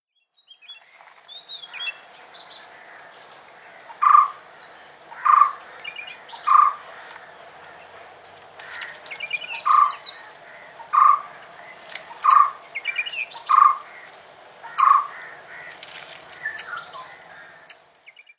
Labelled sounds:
White-cheeked Barbet (Psilopogon viridis)
- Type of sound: call
- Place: Chelamattom part, Ernakulam, Kerala, India
- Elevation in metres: 20
- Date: 2017-12-30 10:00